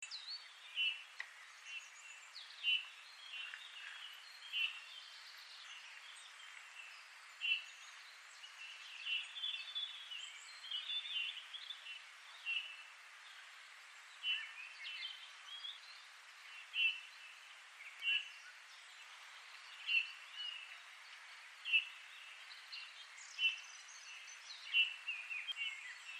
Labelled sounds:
Eurasian Bullfinch (Pyrrhula pyrrhula)
- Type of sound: call, flight call
- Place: Mata da Albergaria, Gerês, Terras de Bouro, Braga, Portugal
- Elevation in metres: 750
- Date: 2016-04-25 09:43